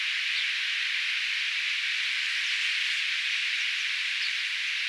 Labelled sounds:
Richard's Pipit (Anthus richardi)
- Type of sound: call
- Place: Baikal Ringing Station, Tankhoy, Irkutsk, Russian Federation
- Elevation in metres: 440
- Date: 2018-05-19 07:27